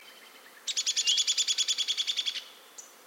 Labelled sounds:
Ladder-backed Woodpecker (Dryobates scalaris)
- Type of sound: call
- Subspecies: cactophilus
- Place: Bill Williams River NWR, Arizona, United States
- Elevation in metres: 150
- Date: 2014-04-28 07:45
- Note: Single rattle call